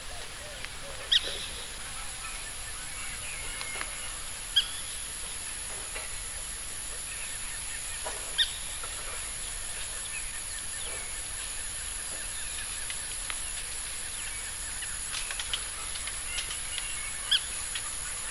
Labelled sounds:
Aplomado Falcon (Falco femoralis)
- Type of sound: call
- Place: Libertad road, Chiapas, Mexico
- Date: 2003-04-07 17:45
- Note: ID certainty 100%. (Archiv. tape 162 side A track 13 seq. A)